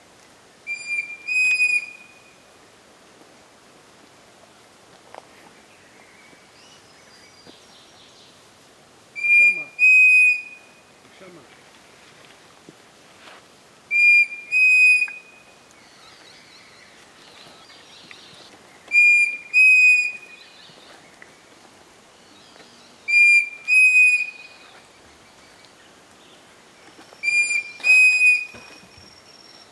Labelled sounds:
Pavonine Cuckoo (Dromococcyx pavoninus)
- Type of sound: call
- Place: Reserva do Setor Sítio de Recreio Caraíbas-Goiânia, Goiás, Brazil
- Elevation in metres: 750
- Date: 2022-11-12 10:42